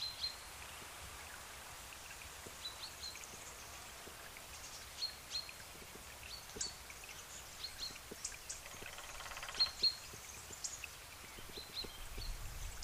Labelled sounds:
Lesser Spotted Woodpecker (Dryobates minor)